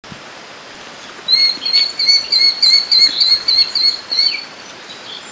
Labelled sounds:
Rufous-thighed Hawk (Accipiter erythronemius)
- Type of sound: song
- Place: PE Intervales, Ribeirao Grande, São Paulo, Brazil
- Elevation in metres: 950
- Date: 2018-09-12 11:58